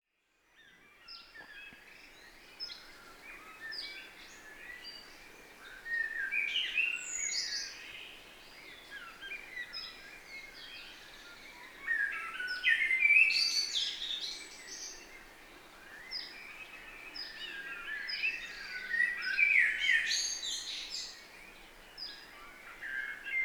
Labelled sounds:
Common Blackbird (Turdus merula)
- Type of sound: song
- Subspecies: cabrerae
- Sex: male
- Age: adult
- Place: Isla de la Palma (near Los Sauces), Santa Cruz de Tenerife, Canarias, Spain
- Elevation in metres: 600
- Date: 2022-04-20 19:30
- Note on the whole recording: Bird perched in a tree. Habitat: laurel forest